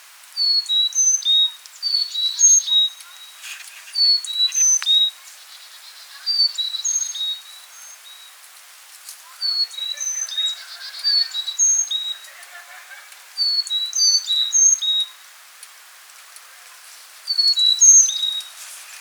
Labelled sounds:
Carolina Chickadee (Poecile carolinensis)
- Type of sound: song
- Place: Guadalupe River State Park, Comal, Texas, United States
- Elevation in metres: 320
- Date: 2013-03-02 10:40
- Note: High pass filtered below 1 Khz to remove anthropogenic noise